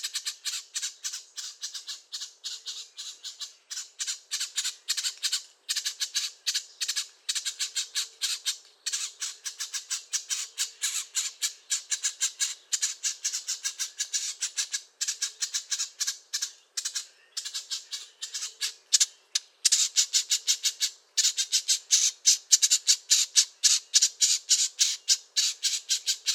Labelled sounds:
Sinaloa Wren (Thryophilus sinaloa)